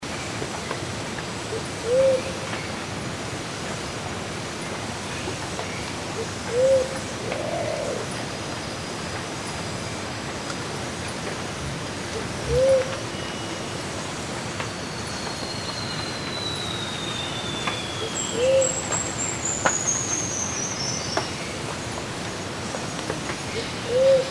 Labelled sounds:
White-headed Fruit Dove (Ptilinopus eugeniae)
- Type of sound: song
- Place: lower Baranaigasi Ridge, Makira, Solomon Islands
- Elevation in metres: 350
- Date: 2006-12-09 06:00
- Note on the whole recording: Not seen. Tape ref. B 4-14